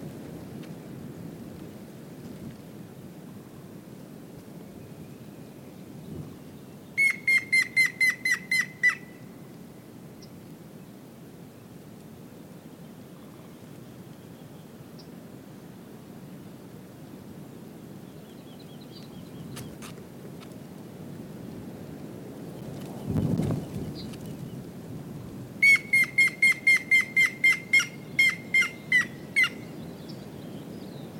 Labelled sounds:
Grey-headed Woodpecker (Picus canus)
- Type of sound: song